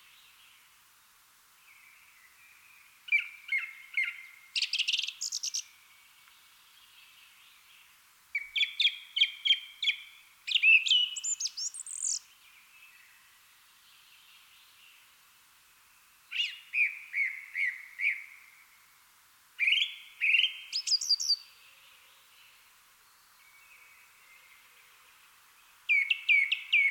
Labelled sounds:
Song Thrush (Turdus philomelos)
- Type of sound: song